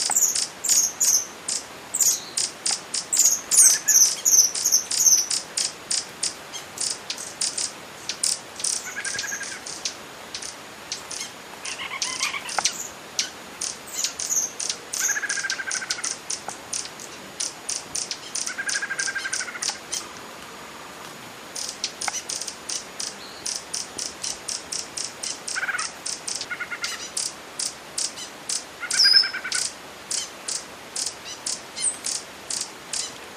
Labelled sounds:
Glittering-throated Emerald (Chionomesa fimbriata)